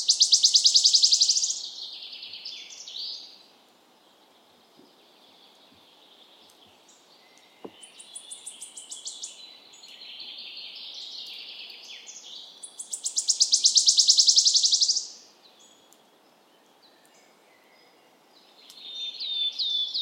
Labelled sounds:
Wood Warbler (Phylloscopus sibilatrix)
- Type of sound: song